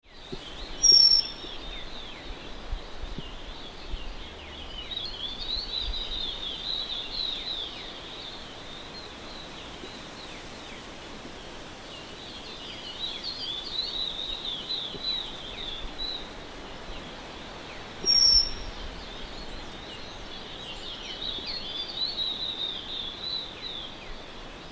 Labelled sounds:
Malabar Whistling Thrush (Myophonus horsfieldii)
- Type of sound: call
- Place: Pothumedu, Munnar, Kerala, India
- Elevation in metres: 1500